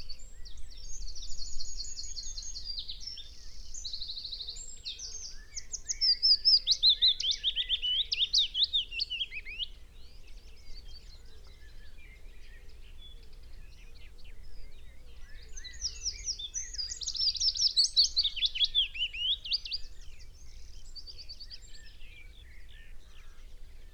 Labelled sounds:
Willow Warbler (Phylloscopus trochilus)
- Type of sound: song